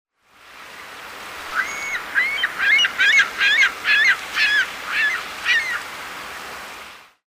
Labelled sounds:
Ring-billed Gull (Larus delawarensis)
- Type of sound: call
- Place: San Diego Bay, Coronado, San Diego County, California, United States
- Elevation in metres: 0
- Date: 2017-02-07 15:08
- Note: call came from the direction of a couple of adult Ring-billed Gulls